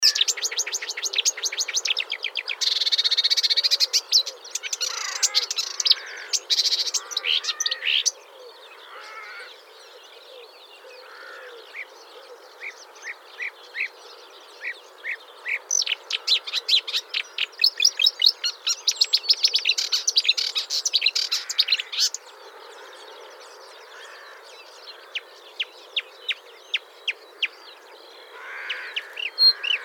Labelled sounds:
Marsh Warbler (Acrocephalus palustris)
- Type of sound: song
- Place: Kelling Water Meadows, Norfolk, England, United Kingdom
- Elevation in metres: 0
- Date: 2021-06-13 05:04